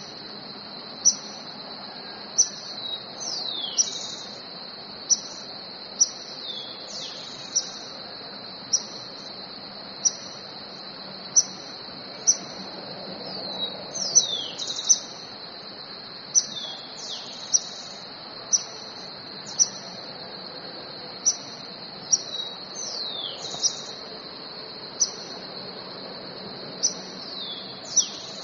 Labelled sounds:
Black Phoebe (Sayornis nigricans)
- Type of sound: song